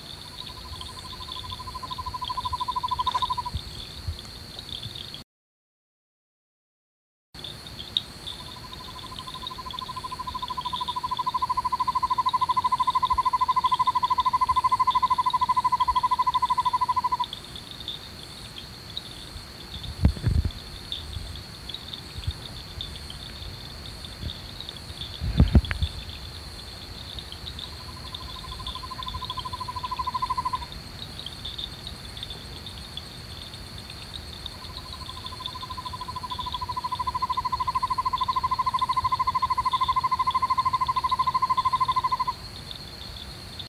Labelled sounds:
Buff-fronted Owl (Aegolius harrisii)
- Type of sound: song